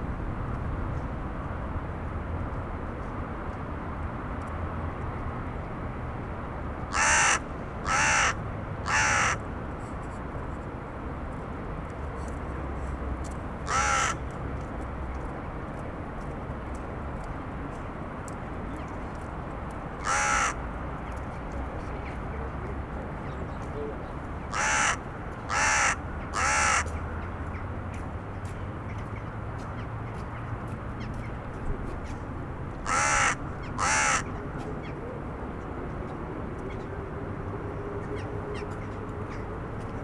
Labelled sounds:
Hooded Crow (Corvus cornix)
- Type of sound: call